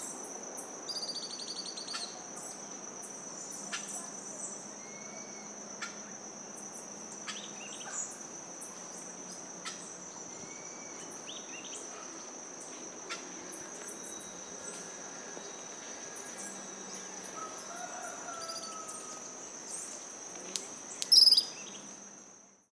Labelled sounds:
Lemon-browed Flycatcher (Conopias cinchoneti)
- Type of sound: song